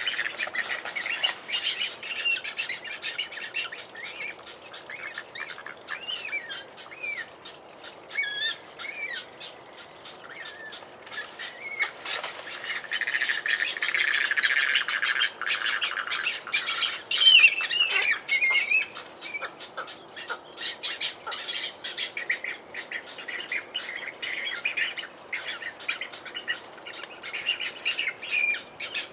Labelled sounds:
Western Cattle Egret (Bubulcus ibis)
- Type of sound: begging call